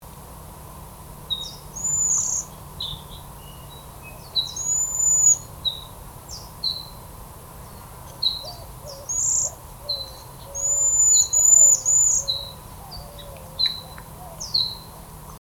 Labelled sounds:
Cedar Waxwing (Bombycilla cedrorum)
- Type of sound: call, song
- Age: adult
- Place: Laguna Division Conservation Area, Yuma County, Arizona, United States
- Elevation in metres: 50
- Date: 2021-05-30 07:30
- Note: About 20m away in cottonwood stand